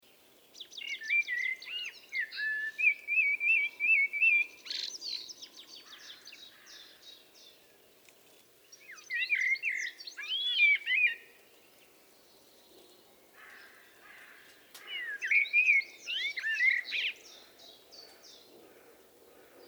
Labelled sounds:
Common Blackbird (Turdus merula)
- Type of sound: song
- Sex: male
- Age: adult
- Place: Helgøya, Ringsaker, Hedmark, Norway
- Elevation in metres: 280
- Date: 2022-04-19 15:26